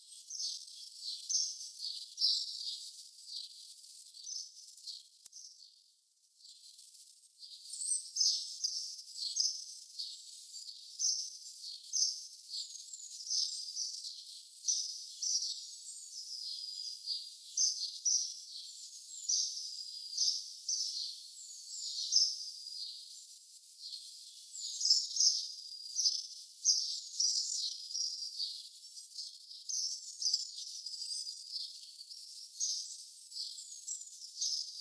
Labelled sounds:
House Sparrow (Passer domesticus)
- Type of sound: call